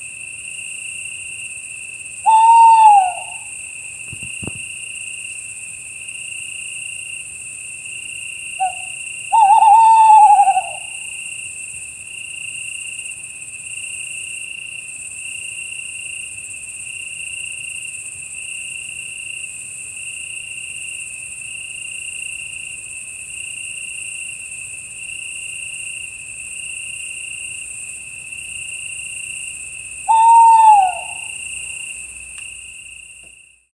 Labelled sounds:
Tawny Owl (Strix aluco)
- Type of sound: song